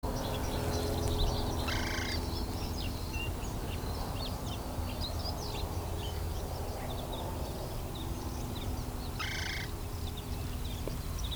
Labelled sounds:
Pallid Harrier (Circus macrourus)
- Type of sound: flight call
- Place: Khromtau District, Aktobe, Kazakhstan
- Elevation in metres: 260
- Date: 2014-04-28 04:30